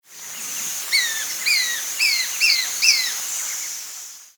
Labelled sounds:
Sibilant Sirystes (Sirystes sibilator)
- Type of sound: song
- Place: Yacutinga Lodge, Andresito, Misiones, Argentina
- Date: 2003-03-21